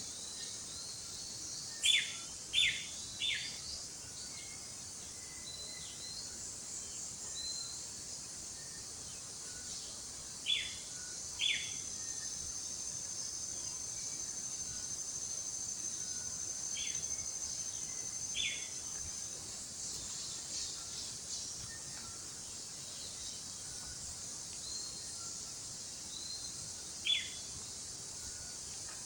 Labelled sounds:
Scarlet-rumped Cacique (Cacicus microrhynchus)
- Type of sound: song